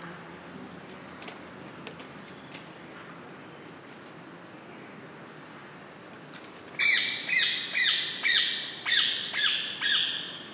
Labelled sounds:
Rose-ringed Parakeet (Psittacula krameri)
- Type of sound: call